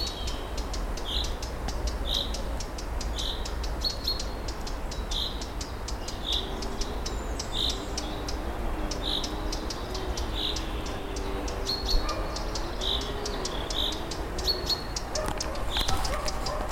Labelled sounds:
Eurasian Blackcap (Sylvia atricapilla)